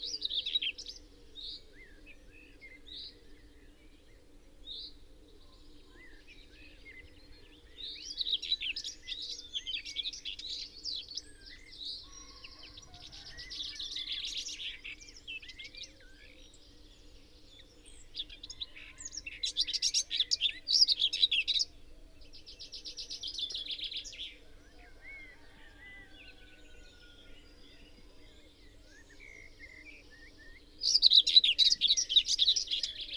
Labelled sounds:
Common Whitethroat (Curruca communis)